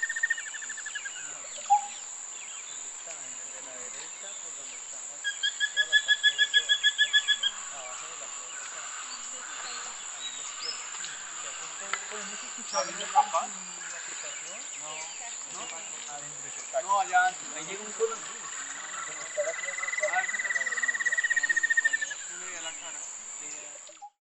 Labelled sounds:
Spot-breasted Woodpecker (Colaptes punctigula)